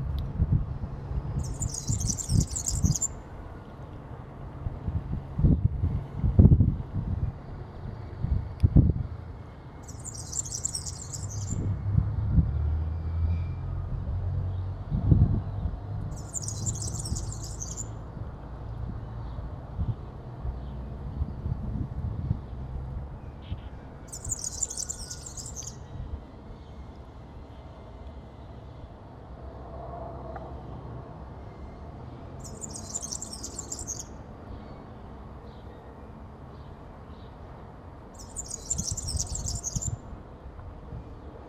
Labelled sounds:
European Serin (Serinus serinus)
- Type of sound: song
- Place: Rozvadiv, Mykolaivs'kyi district, L'vivs'ka oblast, Ukraine
- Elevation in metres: 260
- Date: 2021-05-01 11:30